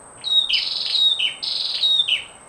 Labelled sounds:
Ashy Tailorbird (Orthotomus ruficeps)
- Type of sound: call
- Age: adult
- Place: Hutan Simpan Banjar Utara, Tanjung Karang, Selangor, Malaysia
- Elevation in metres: 0
- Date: 2020-03-22 19:00